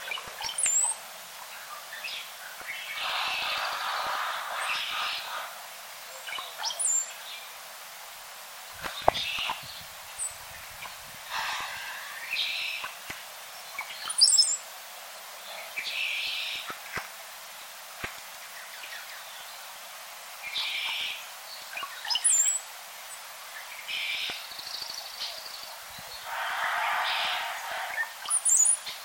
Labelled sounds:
Brown-headed Cowbird (Molothrus ater)
- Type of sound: song
- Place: Burrillville, Providence County, Rhode Island, United States
- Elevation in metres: 170
- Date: 2015-04-12 16:00